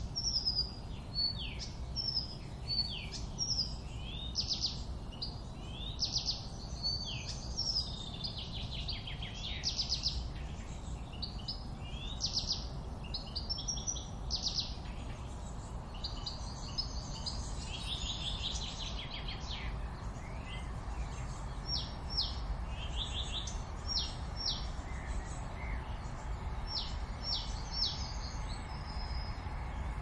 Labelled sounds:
Blyth's Reed Warbler (Acrocephalus dumetorum)
- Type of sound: imitation, song
- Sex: male
- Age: adult
- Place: Region Hannover (near Langenhagen), Niedersachsen, Germany
- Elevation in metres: 50
- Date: 2021-06-24 06:00
- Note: Tascam DR-05X – recording not modified. Recorded in ground herbal layer. Bird was mainly singing from the top of a mugwort (Artemisia vulgaris – „Beifuß“ in German) plant. Imitation of Carduelis carduelis